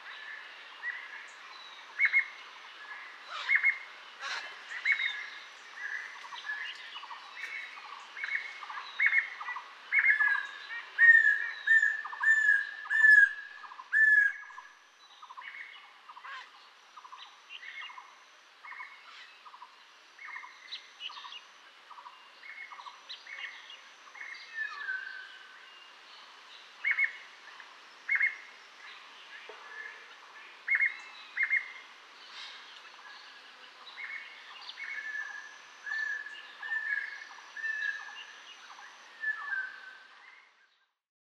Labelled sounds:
Greater Necklaced Laughingthrush (Pterorhinus pectoralis)
- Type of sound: call